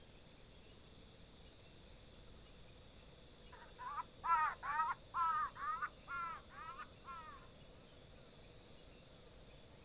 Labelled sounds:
Giant Snipe (Gallinago undulata)
- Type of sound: song
- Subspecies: undulata
- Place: CNES - space rider, French Guiana
- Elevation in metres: 10
- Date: 2021-07-19 21:00